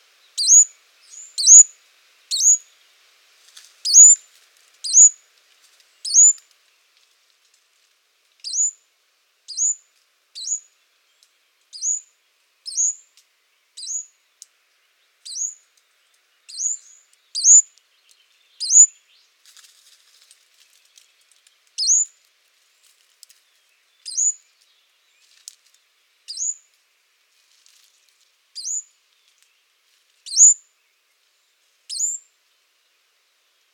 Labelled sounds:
Madeira Firecrest (Regulus madeirensis)